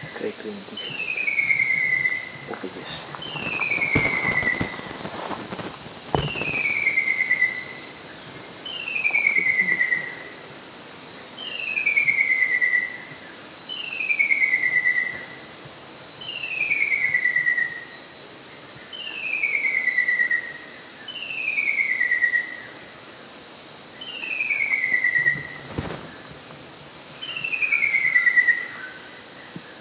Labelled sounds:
Bocage's Bushshrike (Chlorophoneus bocagei)
- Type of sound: song